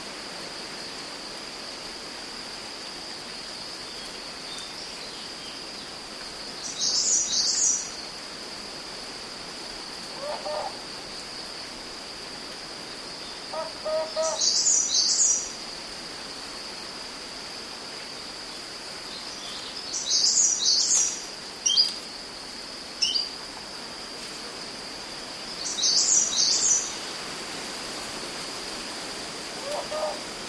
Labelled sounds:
Timor Leaf Warbler (Phylloscopus presbytes)
- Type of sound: song